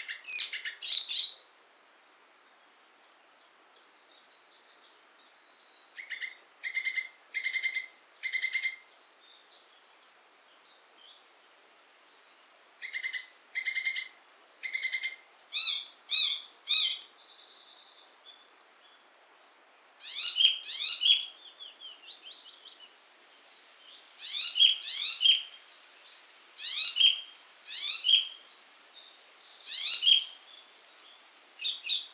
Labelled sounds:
Icterine Warbler (Hippolais icterina)